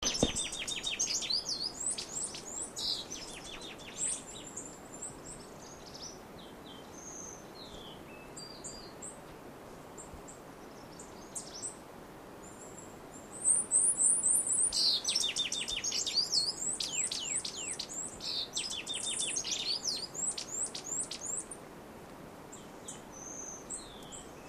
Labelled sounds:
Slaty Brushfinch (Atlapetes schistaceus)
- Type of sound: song
- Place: Termales de San Juan, PN Puracé, Cauca, Colombia
- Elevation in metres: 3100
- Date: 2016-07-24 07:00